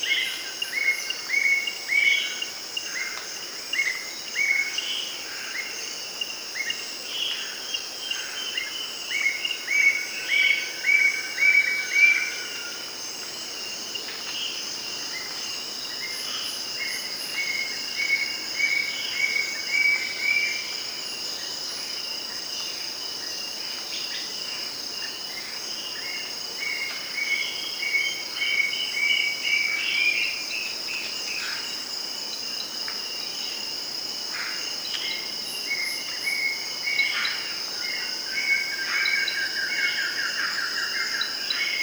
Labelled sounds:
Bright-rumped Attila (Attila spadiceus)
- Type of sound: song